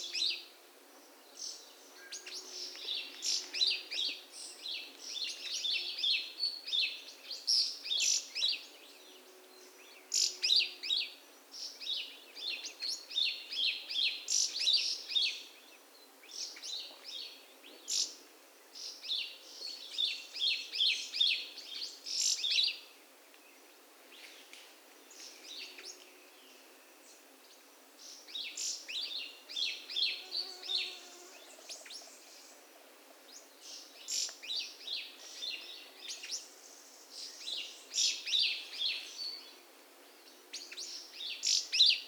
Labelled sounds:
Yellow-green Grosbeak (Caryothraustes canadensis)
- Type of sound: song